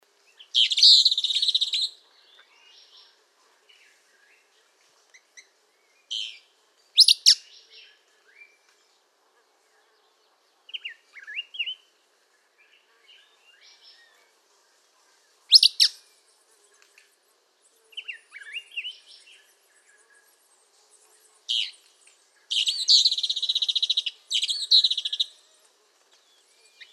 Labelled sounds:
Thick-billed Kingbird (Tyrannus crassirostris)
- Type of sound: call
- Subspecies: pompalis
- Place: Arroyo La Aduana, Álamos, Sonora, Mexico
- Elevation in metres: 500
- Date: 2018-07-23 09:40
- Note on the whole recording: several call types interspersed with Sulphur-bellied calls